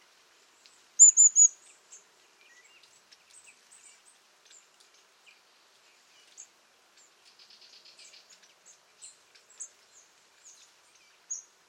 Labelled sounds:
Long-tailed Tit (Aegithalos caudatus)
- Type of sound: call